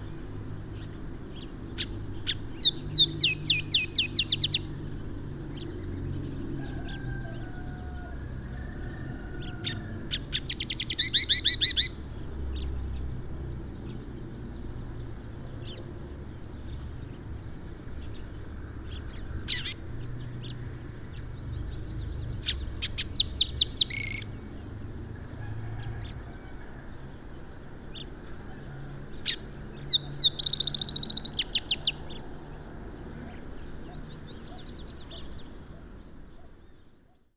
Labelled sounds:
White-throated Towhee (Melozone albicollis)
- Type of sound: song